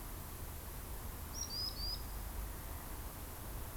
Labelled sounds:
Common Sandpiper (Actitis hypoleucos)
- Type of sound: call, nocturnal flight call
- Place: Aichtal nocmig, Stuttgart, Baden-Württemberg, Germany
- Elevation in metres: 380
- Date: 2023-08-19 04:00
- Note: High-Pass-filtered with frequenciy 300 Hz and roll-off 6 dB